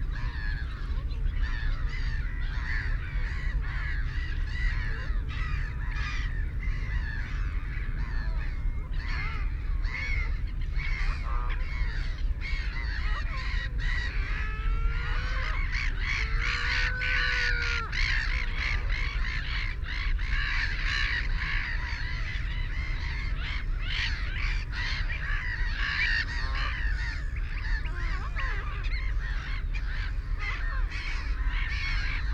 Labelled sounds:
Black-headed Gull (Chroicocephalus ridibundus)
- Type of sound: call